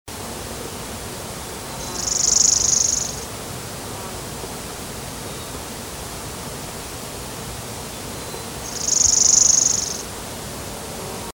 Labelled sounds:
White-sided Flowerpiercer (Diglossa albilatera)
- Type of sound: song
- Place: Pichincha: Guantug Pungo, Maquipucuna, Ecuador
- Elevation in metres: 2700
- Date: 2007-03-07